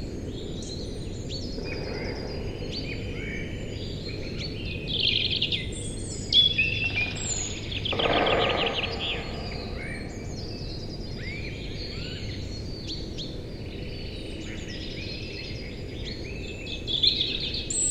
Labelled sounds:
Great Spotted Woodpecker (Dendrocopos major)
- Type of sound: drumming